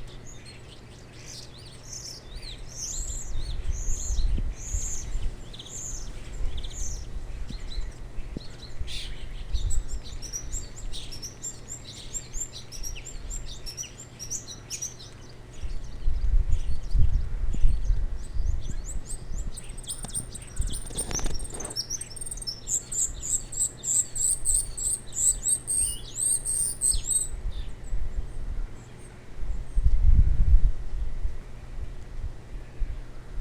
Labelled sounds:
Common Starling (Sturnus vulgaris)
- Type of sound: song